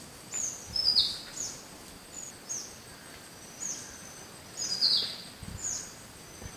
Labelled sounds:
Blue-throated Brown Sunbird (Cyanomitra cyanolaema)
- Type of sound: call
- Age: adult
- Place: Djomo, Bayanga, Sangha-Mbare, Central African Republic
- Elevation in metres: 380
- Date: 2021-01-24 15:30